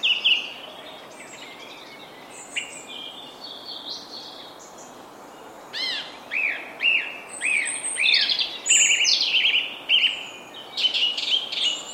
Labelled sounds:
Song Thrush (Turdus philomelos)
- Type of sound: song